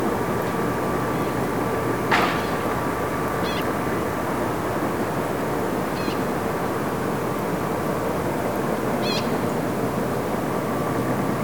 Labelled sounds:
Common Snipe (Gallinago gallinago)
- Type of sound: call, flight call
- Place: Amersfoort, Amersfoort, Utrecht, Netherlands
- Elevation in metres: 10
- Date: 2019-10-14 23:10